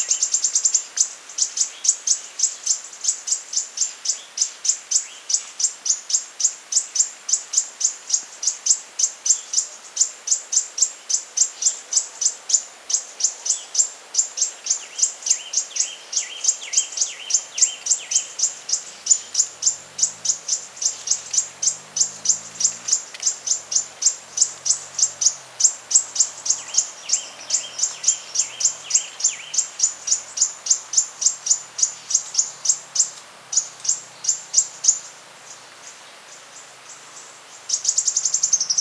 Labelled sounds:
Mrs. Gould's Sunbird (Aethopyga gouldiae)
- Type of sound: call